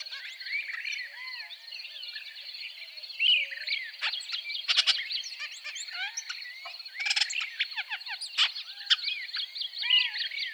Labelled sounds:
Bullock's Oriole (Icterus bullockii)